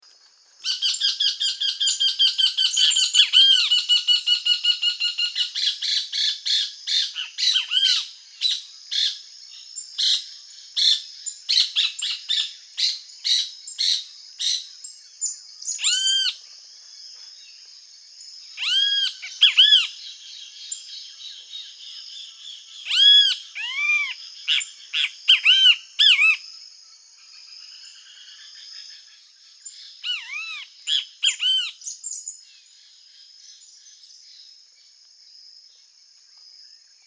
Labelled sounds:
Rufous Hornero (Furnarius rufus)
- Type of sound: dawn song, duet, song
- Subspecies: commersoni
- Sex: female, male, uncertain
- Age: adult
- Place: Barba Azul Nature Reserve, Beni, Bolivia
- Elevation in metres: 150
- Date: 2021-11-15 05:18
- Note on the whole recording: song and calls before sunrise; interval shortened at 0:56 from 6:32 a.m. as one called and then a reunion duet as the mate returned to the nest area; 'duet' from same area at 14:38 hours after 1:35; interval shortened at 1:52 for more duets, best after 2:27, 2:45, and 4:54; interval shortened at 5:10